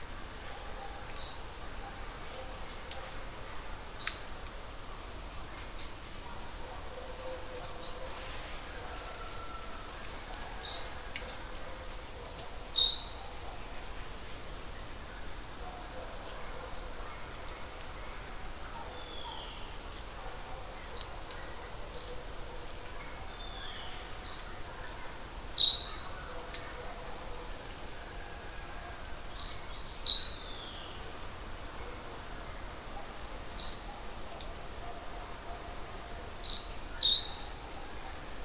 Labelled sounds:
Short-tailed Pygmy Tyrant (Myiornis ecaudatus)
- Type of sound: song